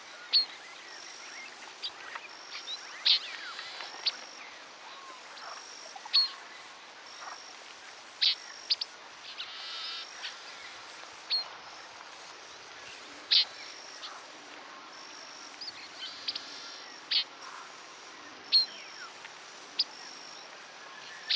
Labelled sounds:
Red-breasted Blackbird (Leistes militaris)